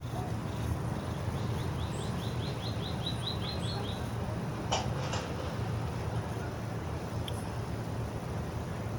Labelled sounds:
Scrub Greenlet (Hylophilus flavipes)
- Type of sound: song
- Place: Nuestra Señora del Rosario de Baruta (near Caracas), Baruta, Distrito Capital, Venezuela
- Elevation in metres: 950
- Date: 2022-10-02 11:00